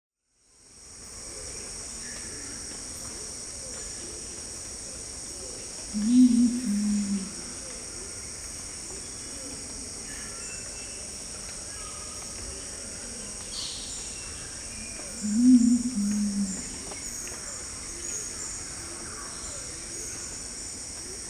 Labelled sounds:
Pinon's Imperial Pigeon (Ducula pinon)
- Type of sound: song
- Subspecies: pinon
- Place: near Malagufuk, Klasow Valley, Sorong, Papua Barat, Indonesia
- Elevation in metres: 100
- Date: 2019-08-18 08:00